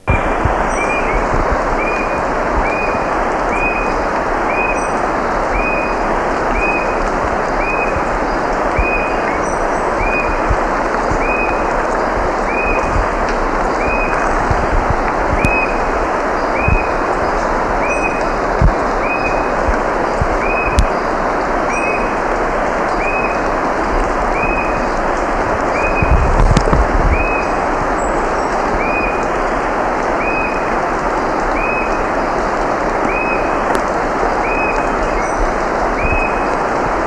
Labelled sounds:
Coppery-chested Jacamar (Galbula pastazae)
- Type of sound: song
- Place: Parque Nacional Podocarpus, sector Rio Bombuscaro, Zamora-Chinchipe, Ecuador
- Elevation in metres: 1000
- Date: 1996-11-13